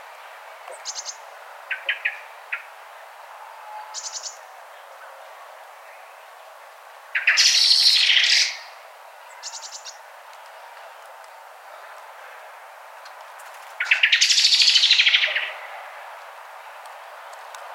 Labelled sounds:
Common Blackbird (Turdus merula)
- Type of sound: call